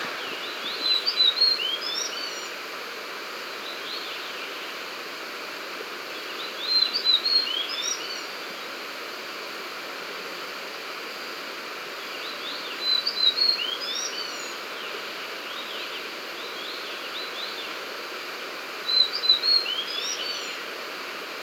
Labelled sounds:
Grey-cheeked Fulvetta (Alcippe morrisonia)
- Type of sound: song
- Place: Zhongzhiguan Trail, Taiwan
- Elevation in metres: 2300
- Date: 2020-06-16 14:00